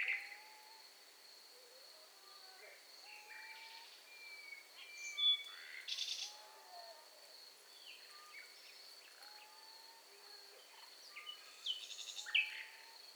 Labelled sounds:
Common Nightingale (Luscinia megarhynchos)